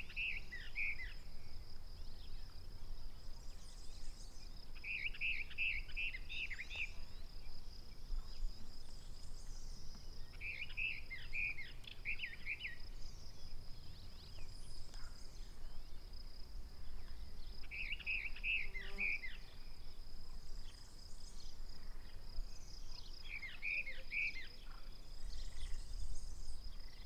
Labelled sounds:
Western Orphean Warbler (Curruca hortensis)